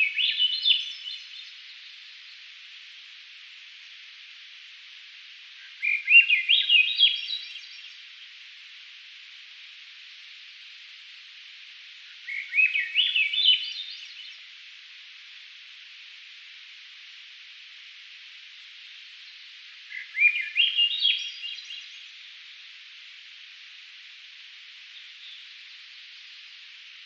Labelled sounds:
Swainson's Thrush (Catharus ustulatus)
- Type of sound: song